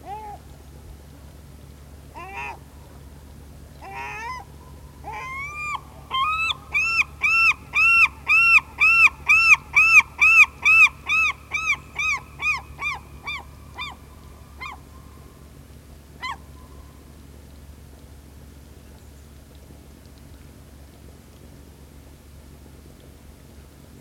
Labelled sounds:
Glaucous-winged Gull (Larus glaucescens)
- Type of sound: alarm call, call
- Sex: male
- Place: British Columbia: Shoal Bay, E Thurlow Island, Canada
- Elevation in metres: 10
- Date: 2018-08-13 15:00
- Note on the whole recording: Single presumed male keeping watch from a stone calling, while the mate and other gulls fed in the tidal zone